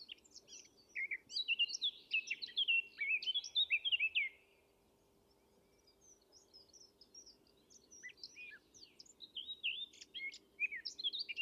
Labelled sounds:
Eurasian Blackcap (Sylvia atricapilla)
- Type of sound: song